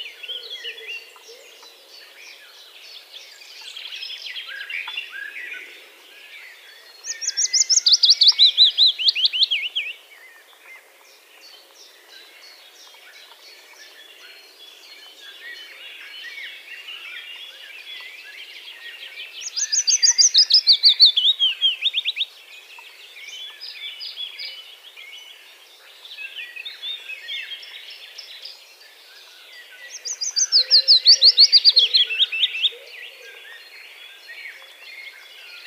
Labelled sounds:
Willow Warbler (Phylloscopus trochilus)
- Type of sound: song